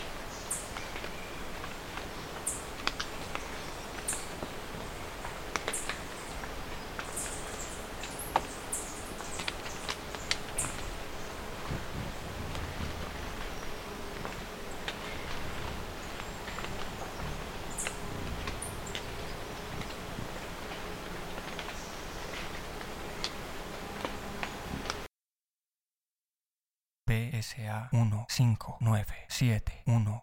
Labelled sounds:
Tourmaline Sunangel (Heliangelus exortis)
- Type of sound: call
- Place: Apía, Risaralda, Colombia
- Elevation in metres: 2620